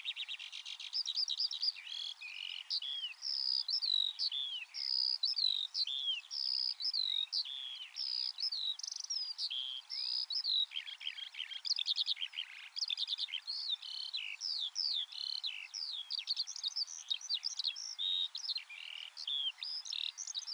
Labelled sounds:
Eurasian Skylark (Alauda arvensis)
- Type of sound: song